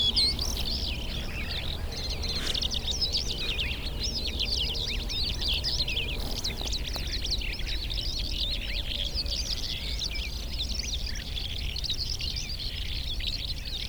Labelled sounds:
Calandra Lark (Melanocorypha calandra)
- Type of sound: song